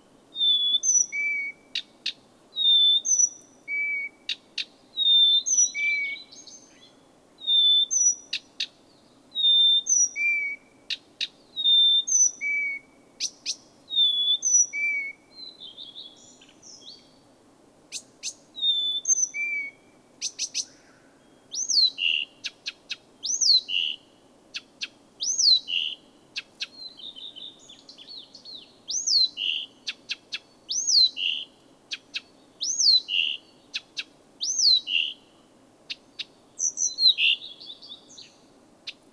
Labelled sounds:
Blyth's Reed Warbler (Acrocephalus dumetorum)